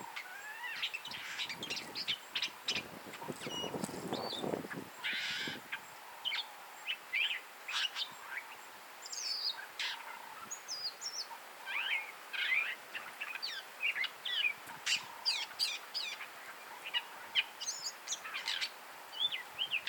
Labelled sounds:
Mocking Cliff Chat (Thamnolaea cinnamomeiventris)